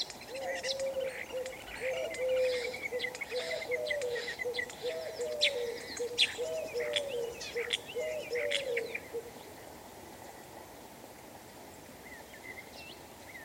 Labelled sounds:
Common Starling (Sturnus vulgaris)